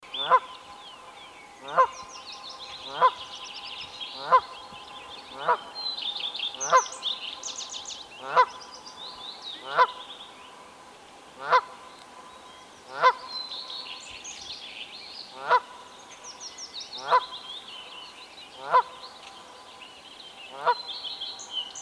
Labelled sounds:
Canada Goose (Branta canadensis)
- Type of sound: alarm call
- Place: Kampina, Boxtel, Netherlands
- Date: 2010-05-15 10:50